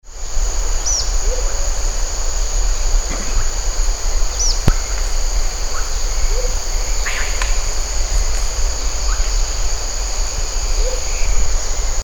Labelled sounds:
Grey Elaenia (Myiopagis caniceps)
- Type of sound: call
- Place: Pantiacolla Lodge, Manu, Madre de Dios, Peru
- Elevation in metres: 450
- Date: 2008-09-14 11:25